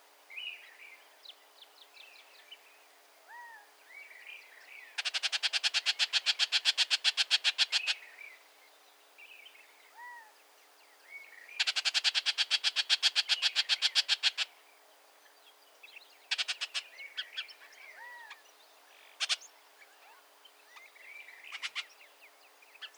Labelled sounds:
Bullock's Oriole (Icterus bullockii)